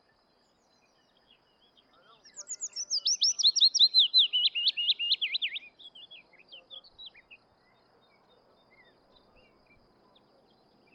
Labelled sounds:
Willow Warbler (Phylloscopus trochilus)
- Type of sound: song
- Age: adult
- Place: Bargen, Schaffhausen, Schaffhausen, Switzerland
- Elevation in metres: 700
- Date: 2020-04-24 09:00
- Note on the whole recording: Migrating bird (was not found again during subsequent visits)